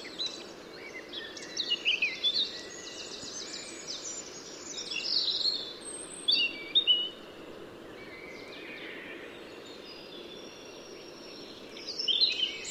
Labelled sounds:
European Robin (Erithacus rubecula)
- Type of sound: song